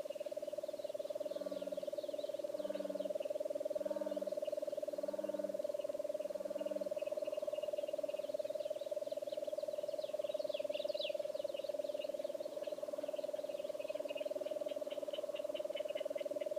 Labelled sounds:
Lesser Nighthawk (Chordeiles acutipennis)
- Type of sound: song